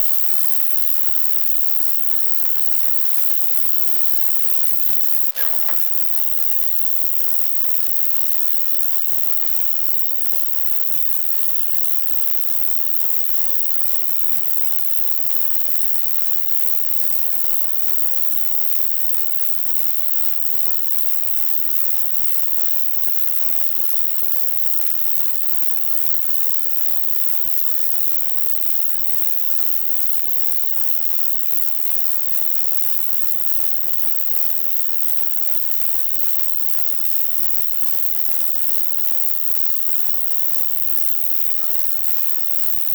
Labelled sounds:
Roesel’s Bush-cricket (Roeseliana roeselii)
- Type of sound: calling song
- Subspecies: roeselii
- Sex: male
- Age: adult
- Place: Baden-Württemberg, Utzenfeld b.Todtnau, Schwarzwald, Germany
- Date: 1979-10-14
- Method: studio recording
- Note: Filename: mero7905_125.wav; light: position-detection lamp; tape no.: R79-3; M. brachyptera??